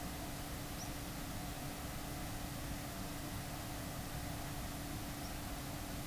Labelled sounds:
Black Redstart (Phoenicurus ochruros)
- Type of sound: call, flight call, nocturnal flight call
- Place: Rochefort, Charente-Maritime, Nouvelle-Aquitaine, France
- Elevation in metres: 10
- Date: 2024-03-19 01:10
- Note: most likely a Black Redstart